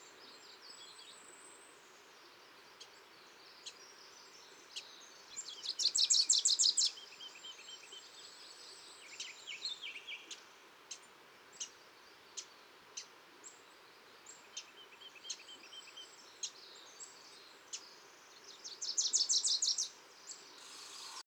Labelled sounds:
Wilson's Warbler (Cardellina pusilla)
- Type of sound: song